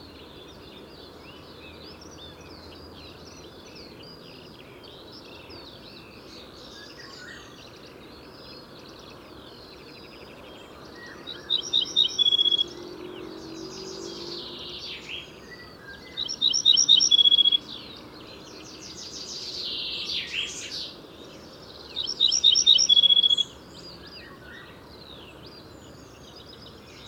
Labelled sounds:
Ortolan Bunting (Emberiza hortulana)
- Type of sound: song